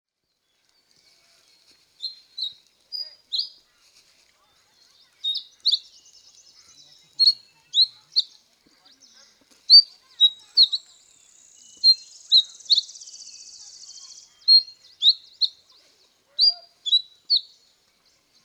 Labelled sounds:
Rufous-gorgeted Flycatcher (Ficedula strophiata)
- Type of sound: song
- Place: Tungnath, Uttarakhand, India
- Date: 2019-04-21 5:42